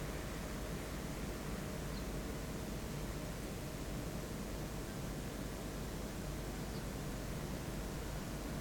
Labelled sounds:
Ortolan Bunting (Emberiza hortulana)
- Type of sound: nocturnal flight call
- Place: Moeskroen, Henegouwen, Waals Gewest, Belgium
- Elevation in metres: 40
- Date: 2020-08-16 04:00